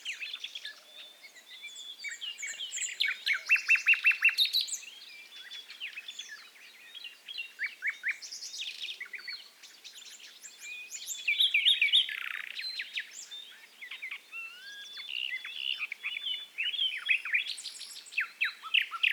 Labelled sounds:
Common Nightingale (Luscinia megarhynchos)
- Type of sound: song